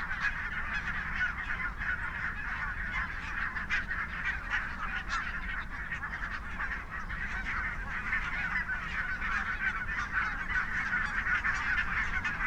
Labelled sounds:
Barnacle Goose (Branta leucopsis)